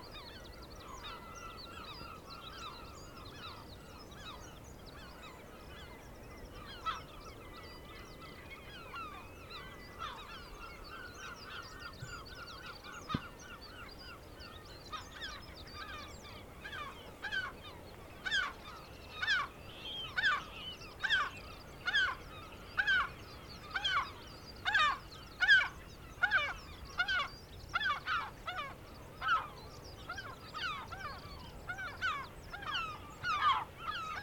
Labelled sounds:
European Herring Gull (Larus argentatus)